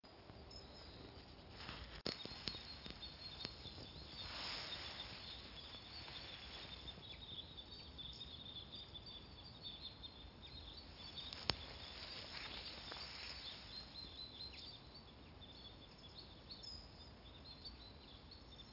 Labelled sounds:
Red Crossbill (Loxia curvirostra)
- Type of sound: flight call
- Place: Partille Municipality, Västra Götalands län, Sweden
- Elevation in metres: 140
- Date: 2019-09-21 09:30
- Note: 16 birds flying by